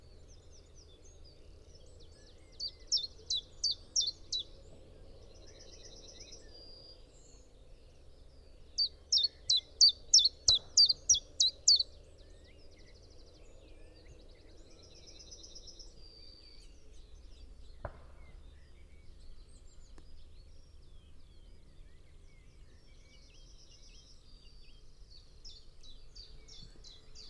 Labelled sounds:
Common Chiffchaff (Phylloscopus collybita)
- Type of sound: song
- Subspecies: collybita
- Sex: male
- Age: adult
- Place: Ryedale District (near West Lutton), North Yorkshire, England, United Kingdom
- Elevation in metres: 80
- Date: 2023-04-08 07:55